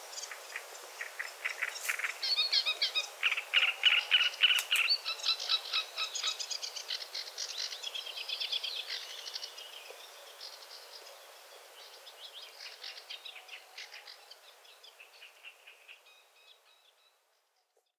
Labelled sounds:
Great Reed Warbler (Acrocephalus arundinaceus)
- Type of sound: song